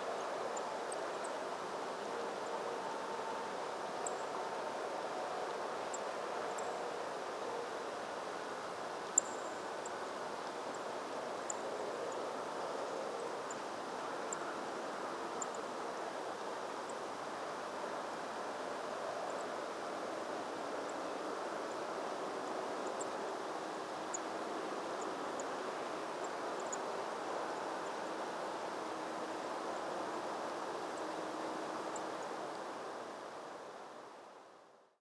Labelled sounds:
Song Thrush (Turdus philomelos)
- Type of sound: nocturnal flight call